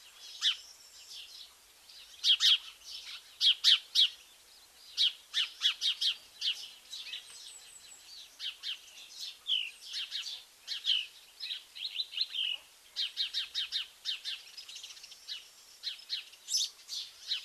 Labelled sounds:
House Sparrow (Passer domesticus)